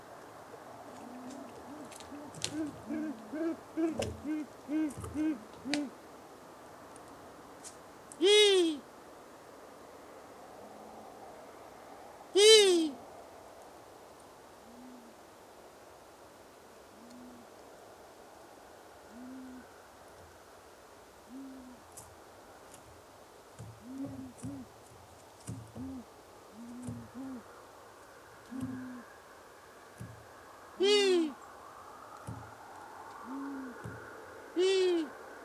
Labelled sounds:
Long-eared Owl (Asio otus)
- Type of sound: interaction calls
- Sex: female, male
- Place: Chassey, Côte-d'Or, Bourgogne-Franche-Comté, France
- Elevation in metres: 320
- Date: 2023-04-09 04:30